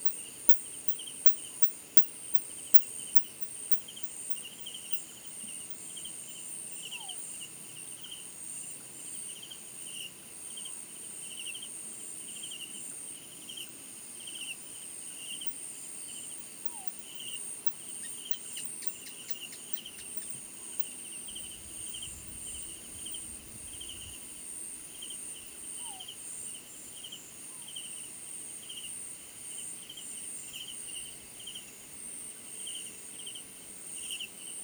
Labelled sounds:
Collared Scops Owl (Otus lettia)
- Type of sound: song